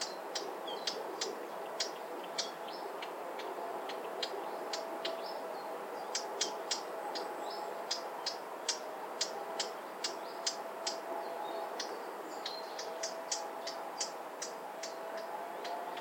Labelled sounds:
Eurasian Blackcap (Sylvia atricapilla)